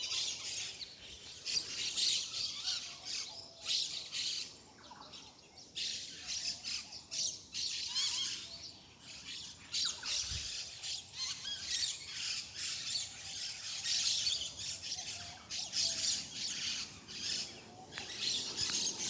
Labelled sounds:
Varied Lorikeet (Psitteuteles versicolor)
- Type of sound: call